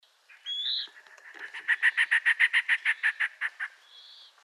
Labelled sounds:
Spotted Wren (Campylorhynchus gularis)
- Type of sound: call
- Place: Rancho Santa Barbara, Sonora, Mexico
- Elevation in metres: 1200
- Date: 2018-05-12 15:29
- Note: one call series